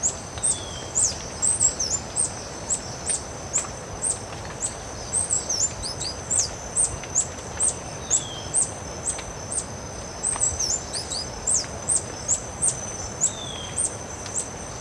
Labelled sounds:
Stripe-throated Hermit (Phaethornis striigularis)
- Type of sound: song